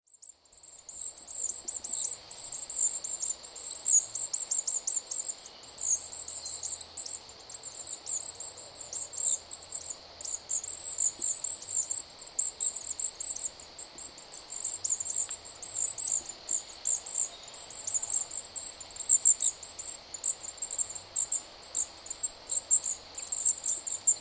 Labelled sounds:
Common Firecrest (Regulus ignicapilla)
- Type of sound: call
- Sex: female, male
- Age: adult, juvenile
- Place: Sisalde, Ames, A Coruña, Galicia, Spain
- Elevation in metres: 30
- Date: 2022-09-16 19:30
- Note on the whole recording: Nervous calls of the same group than XC748900